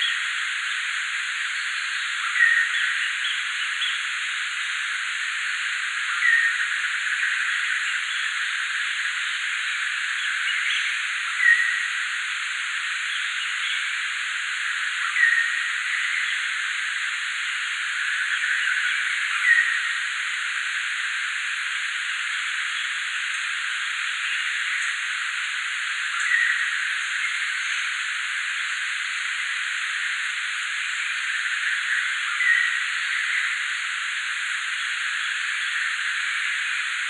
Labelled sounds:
Green-headed Oriole (Oriolus chlorocephalus)
- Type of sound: call